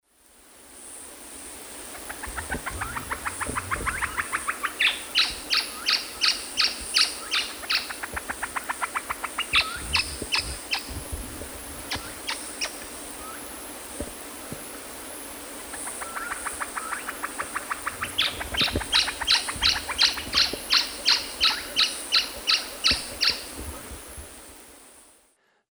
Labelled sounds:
Pacific Pygmy Owl (Glaucidium peruanum)
- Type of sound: call
- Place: Loja: 'Reserva Jorupe' ca. 4 km E Macará, Ecuador
- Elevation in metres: 500
- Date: 1995-10-28